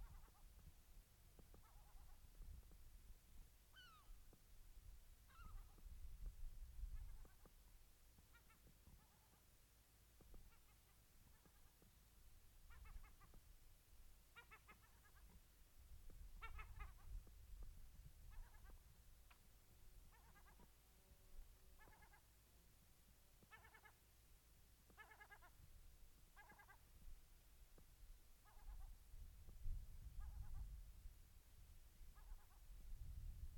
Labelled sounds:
European Herring Gull (Larus argentatus)
- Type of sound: alarm call